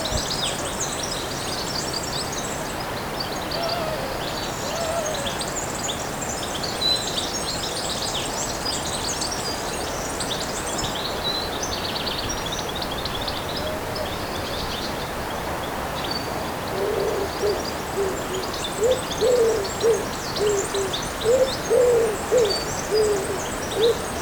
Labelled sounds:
European Goldfinch (Carduelis carduelis)
- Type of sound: song